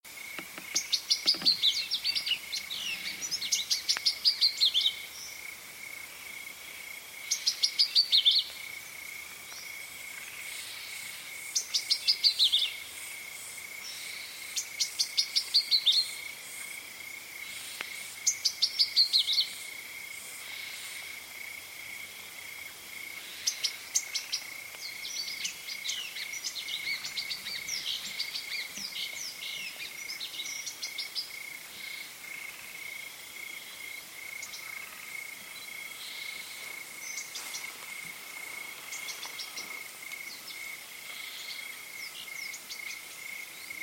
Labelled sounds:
Ashy Flycatcher (Muscicapa caerulescens)
- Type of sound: song
- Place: Port Alfred, Western District, Eastern Cape, South Africa
- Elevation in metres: 170
- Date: 2016-05-21 17:30
- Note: Birds heard and seen calling from a well wooded stream area with high cliffs at dusk